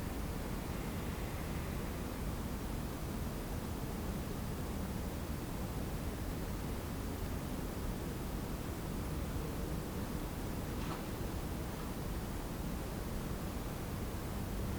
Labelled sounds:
Western Barn Owl (Tyto alba)